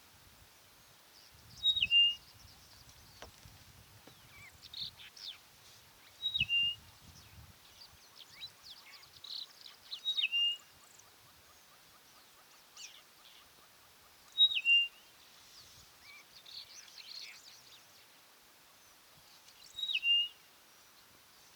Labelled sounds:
Rosy-patched Bushshrike (Telophorus cruentus)
- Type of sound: song
- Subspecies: cathemagmenus
- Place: Samburu National Reserve, Samburu County, Kenya
- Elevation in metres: 950
- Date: 2016-02-04 08:00
- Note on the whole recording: Natural vocalizations Recorded using Nokia Lumia 635 with Audio Recorder HiFi app; edited with Audacity: high-pass filter and volume amplification Photo available